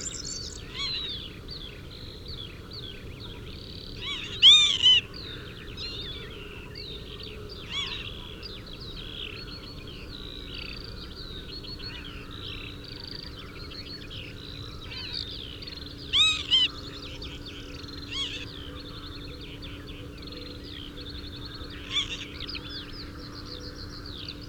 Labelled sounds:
Northern Lapwing (Vanellus vanellus)